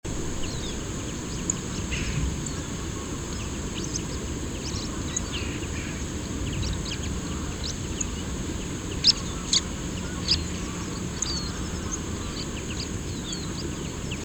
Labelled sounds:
Rustic Bunting (Emberiza rustica)
- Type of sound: flight call
- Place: Horns Båtvarv, Sweden
- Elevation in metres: 0
- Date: 2023-09-24 07:01